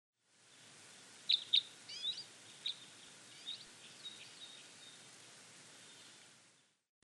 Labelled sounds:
Red Crossbill (Loxia curvirostra)
- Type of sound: call
- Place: Fågelvägen, Östervåla, Uppland, Sweden
- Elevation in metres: 70
- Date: 2013-03-23 07:04
- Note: Type C flight calls